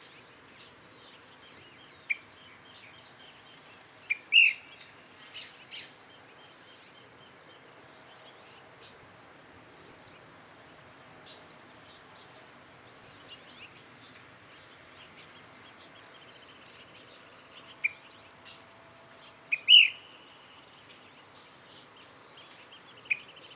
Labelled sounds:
Ash-throated Flycatcher (Myiarchus cinerascens)
- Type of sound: call